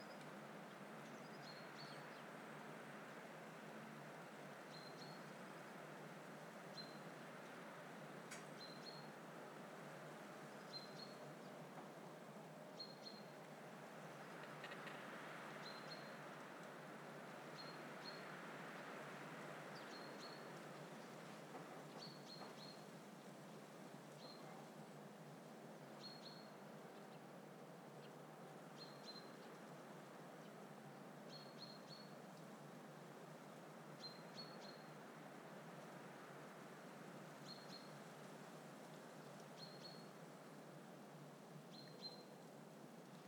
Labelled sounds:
Common Chaffinch (Fringilla coelebs)
- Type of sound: call